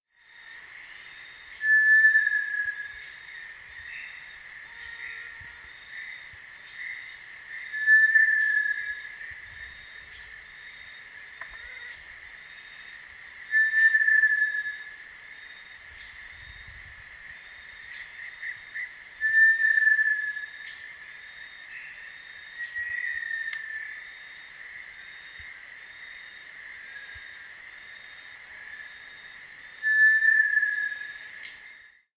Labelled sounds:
Little Tinamou (Crypturellus soui)
- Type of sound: song
- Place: Morro de Calzada, San Martín, Peru
- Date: 2008-01-03 18:45
- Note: ID certainty 100%. (Archiv. tape 525 side A track 163 seq. A)